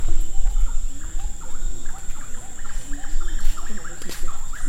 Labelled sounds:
Bicolored Wren (Campylorhynchus griseus)
- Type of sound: song
- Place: Quebrada Valencia, Guachaca river, Santa Marta, Magdalena, Colombia
- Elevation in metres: 120
- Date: 2017-01-04 11:00
- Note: Individual heard on forest edge of lowland rain forest near a plantation of bananas. Recording distance was 8 meters